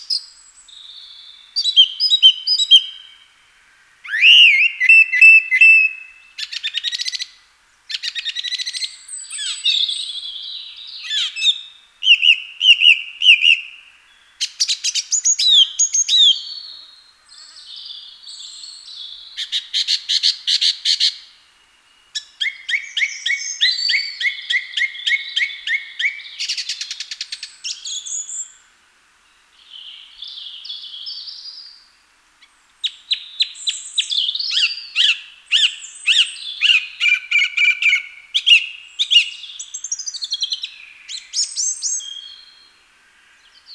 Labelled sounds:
Song Thrush (Turdus philomelos)
- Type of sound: song